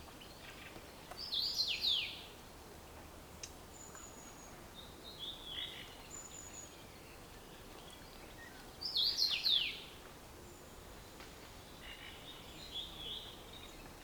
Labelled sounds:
Common Rosefinch (Carpodacus erythrinus)
- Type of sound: song